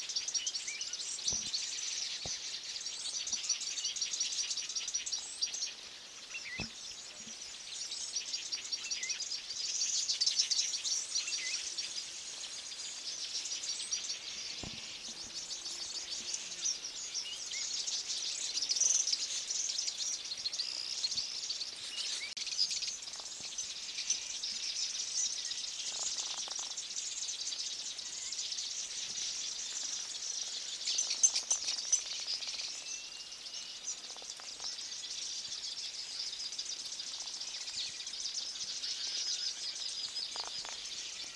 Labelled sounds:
Southern Red Bishop (Euplectes orix)